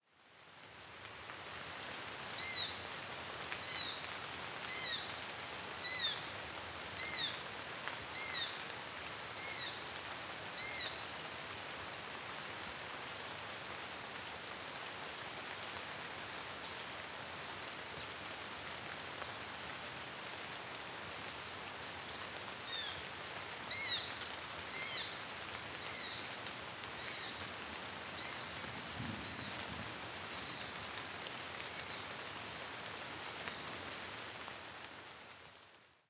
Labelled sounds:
Eurasian Sparrowhawk (Accipiter nisus)
- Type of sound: call
- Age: juvenile
- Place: Naturpark Stromberg-Heuchelberg, Baden-Württemberg, Germany
- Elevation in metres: 360
- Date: 2017-07-22 14:43
- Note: At least two fledglings hidden in dense new growth in mixed forest. Not exact location due to conservation. High-pass filter 75 Hz 48 dB, 400 Hz 6 dB